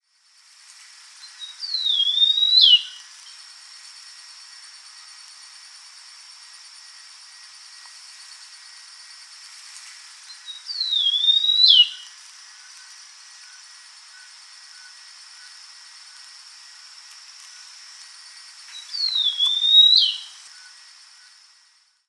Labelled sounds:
Aberrant Bush Warbler (Horornis flavolivaceus)
- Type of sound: song
- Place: Kiau Gap Viewpoint, Kinabalu Park, Sabah, Borneo, Malaysia
- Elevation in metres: 1800
- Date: 2023-11-03 08:30